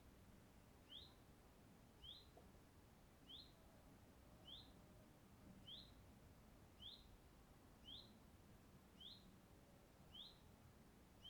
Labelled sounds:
Common Chiffchaff (Phylloscopus collybita)
- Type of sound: call